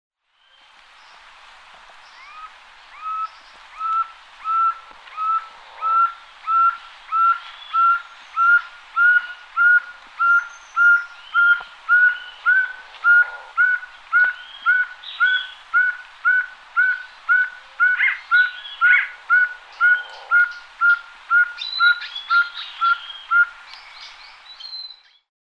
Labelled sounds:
Two-banded Puffbird (Hypnelus bicinctus)
- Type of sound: song
- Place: Orinoco river islands, Amazonas, Venezuela
- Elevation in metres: 100
- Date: 1997-03-28 09:30
- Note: ID certainty 100%. (Archiv. tape 58 side B track 38 seq. B)